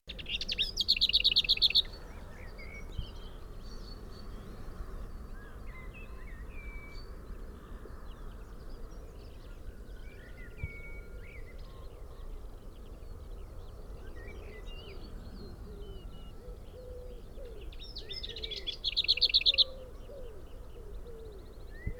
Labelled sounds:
Lesser Whitethroat (Curruca curruca)
- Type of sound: song
- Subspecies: curruca
- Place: Ryedale District (near West Lutton), North Yorkshire, England, United Kingdom
- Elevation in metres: 100
- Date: 2018-04-27 06:58